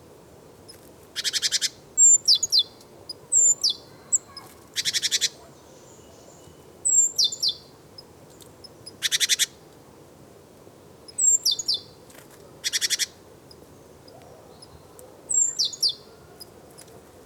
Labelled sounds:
Great Tit (Parus major)